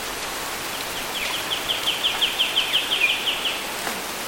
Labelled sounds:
White-shouldered Triller (Lalage sueurii)
- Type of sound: song
- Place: Leti Moa Lakor, Maluku Barat Daya, Maluku, Indonesia
- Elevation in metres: 90
- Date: 2014-10-14 15:00